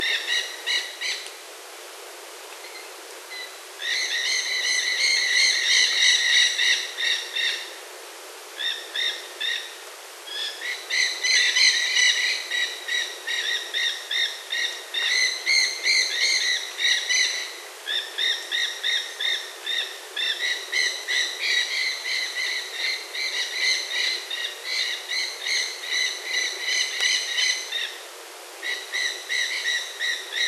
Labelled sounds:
Dusky-headed Parakeet (Aratinga weddellii)
- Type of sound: call
- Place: Near Faz Araçatuba, Lambari D'Oeste, Mato Grosso, Brazil
- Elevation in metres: 220
- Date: 2013-06-22 09:00